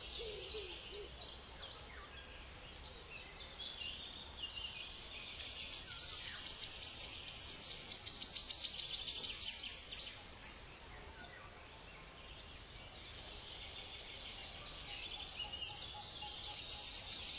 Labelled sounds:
Wood Warbler (Phylloscopus sibilatrix)
- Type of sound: song